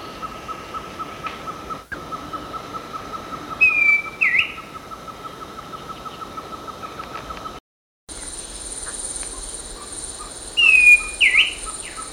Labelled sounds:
Varzea Schiffornis (Schiffornis major)
- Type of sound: song